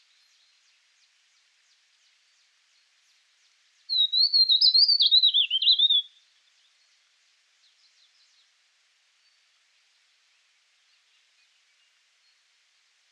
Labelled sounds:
Chinese Cupwing (Pnoepyga mutica)
- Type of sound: song